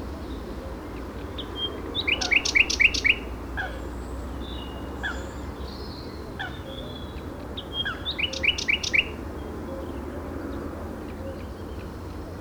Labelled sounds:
Common Nightingale (Luscinia megarhynchos)
- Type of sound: song